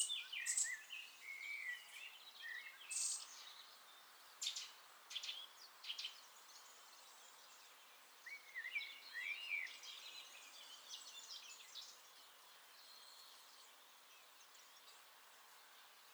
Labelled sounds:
Eurasian Nuthatch (Sitta europaea)
- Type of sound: begging call